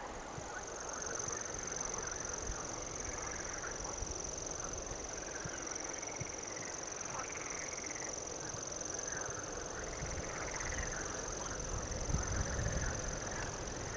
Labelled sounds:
Common Grasshopper Warbler (Locustella naevia)
- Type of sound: song